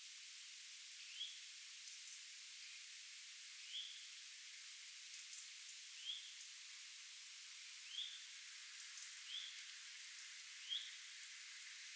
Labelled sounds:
Common Chiffchaff (Phylloscopus collybita)
- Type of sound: call